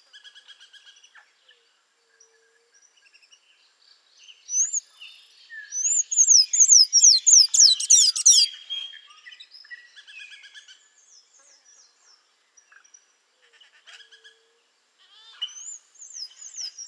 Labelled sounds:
Sayaca Tanager (Thraupis sayaca)
- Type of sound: song